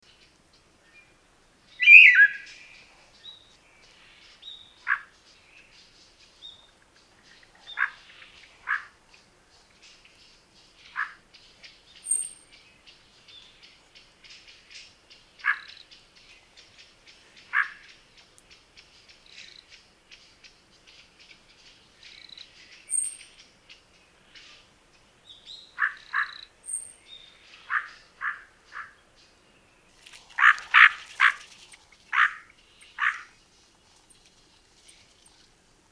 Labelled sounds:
Amami Thrush (Zoothera major)
- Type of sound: call, song
- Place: Yuwandake, Amami-Oshima, Kagoshima Prefecture, Japan
- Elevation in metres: 550
- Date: 2013-12-12 06:40
- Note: natural vocalization; one song and calls from a bird perched about 2m off the ground in dense second growth adjacent to higher quality forest